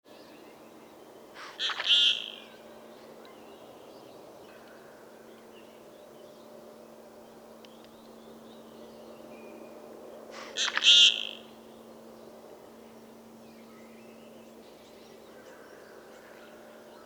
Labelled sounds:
Common Goldeneye (Bucephala clangula)
- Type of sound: song
- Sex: male
- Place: Knuthöjdmossen, Hällefors Närke, Sweden
- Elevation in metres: 190
- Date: 2011-05-01 06:01